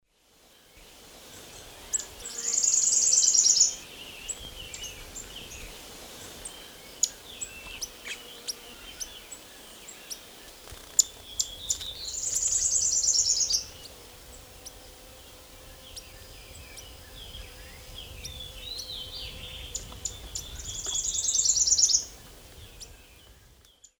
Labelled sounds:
Tropical Parula (Setophaga pitiayumi)
- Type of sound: calls, song
- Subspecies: pacifica
- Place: Loja: Macará-Zapotillo road, Ecuador
- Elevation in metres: 700